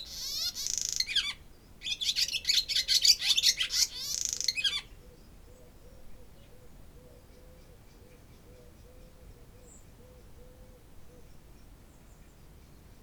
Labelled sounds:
Barn Swallow (Hirundo rustica)
- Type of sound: call